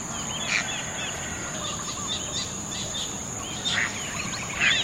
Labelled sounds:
Purple Heron (Ardea purpurea)
- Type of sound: flight call
- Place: Tempasuk paddyfields, Kota Belud, Sabah, Borneo, Malaysia
- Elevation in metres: 10
- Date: 2013-08-13 10:00
- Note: Seen flying over a marshy area